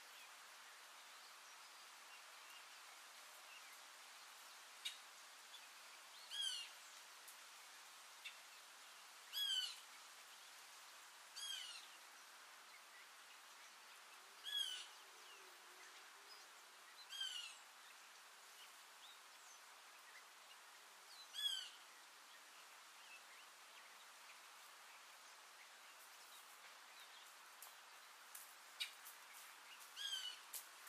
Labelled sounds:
Spot-breasted Oriole (Icterus pectoralis)